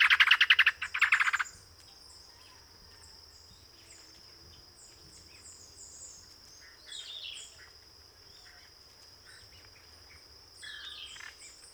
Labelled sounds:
Slaty Spinetail (Synallaxis brachyura)